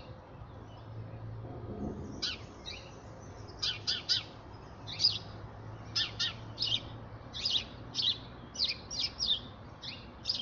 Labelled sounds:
Italian Sparrow (Passer italiae)